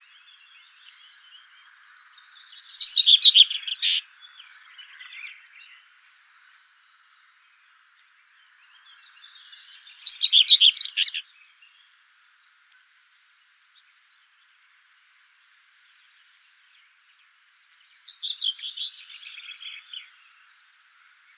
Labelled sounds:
Common Whitethroat (Curruca communis)
- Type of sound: song
- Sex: male
- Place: Firenzuola, Città Metropolitana di Firenze, Toscana, Italy
- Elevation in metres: 850
- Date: 2011-06-14 17:00